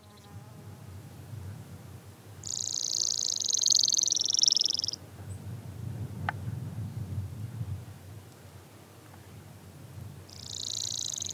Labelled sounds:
Brewer's Sparrow (Spizella breweri)
- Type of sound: song